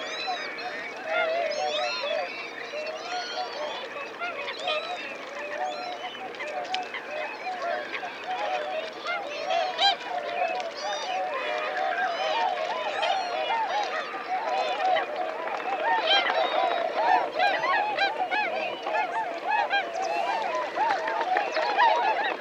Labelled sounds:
Tundra Swan (Cygnus columbianus)
- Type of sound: call